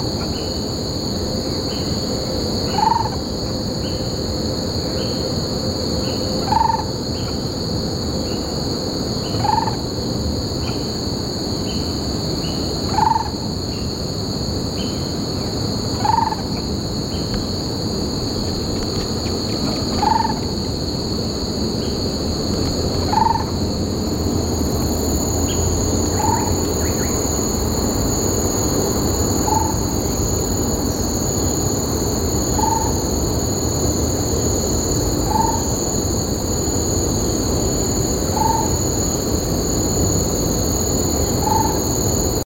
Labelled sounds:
Lineated Barbet (Psilopogon lineatus)